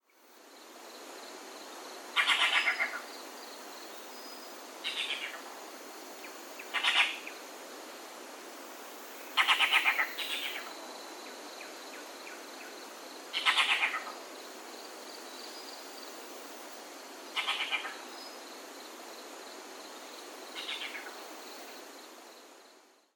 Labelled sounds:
Red-bearded Bee-eater (Nyctyornis amictus)
- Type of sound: duet
- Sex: female, male
- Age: adult
- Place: Gumut Forest, Selangor, Malaysia
- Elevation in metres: 650
- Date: 2023-02-15 07:30